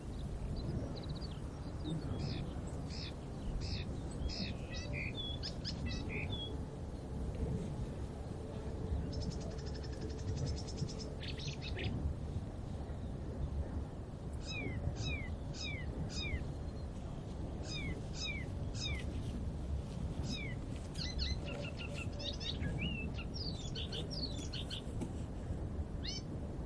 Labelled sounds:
Icterine Warbler (Hippolais icterina)
- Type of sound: bird in hand
- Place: Region Hannover (near Uetze), Niedersachsen, Germany
- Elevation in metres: 60
- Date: 2021-05-26 18:40
- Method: field recording, in the hand
- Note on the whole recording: Tascam DR-05X – recording not modified. Recorded in windpark Katensen in bushes. Background noise from wind farm